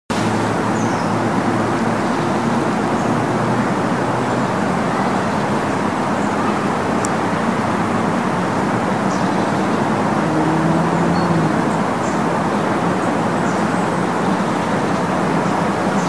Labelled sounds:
Long-tailed Tit (Aegithalos caudatus)
- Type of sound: alarm call, call
- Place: Ramenki (near Moskva), Moskva, Moscow, Russian Federation
- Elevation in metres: 160
- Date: 2018-10-27 12:30